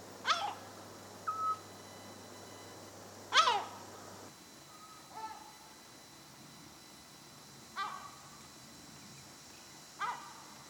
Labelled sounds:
Yellow-legged Gull (Larus michahellis)